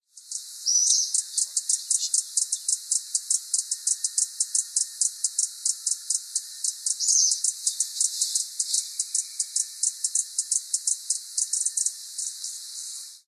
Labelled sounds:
Speckled Hummingbird (Adelomyia melanogenys)
- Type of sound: call
- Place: Cajamarca area, Cajamarca, Peru
- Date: 2008-01-11 08:00
- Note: ID certainty 100%. (Archiv. tape 528 side A track 124 seq. A)